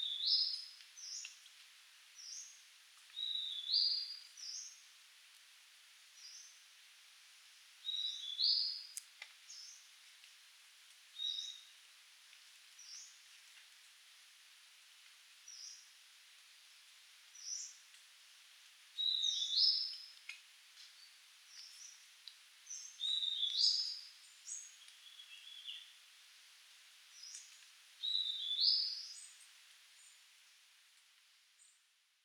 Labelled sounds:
Grey-headed Canary-flycatcher (Culicicapa ceylonensis)
- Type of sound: call